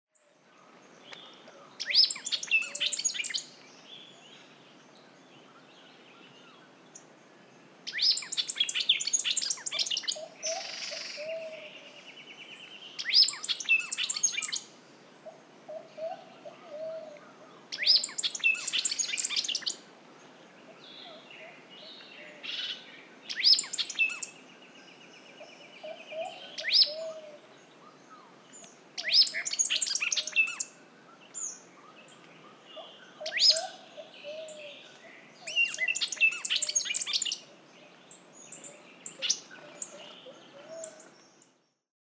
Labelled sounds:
Violaceous Euphonia (Euphonia violacea)
- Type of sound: song
- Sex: male
- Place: Paraibuna, São Paulo, Brazil
- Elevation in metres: 1300
- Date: 2016-11-20 08:30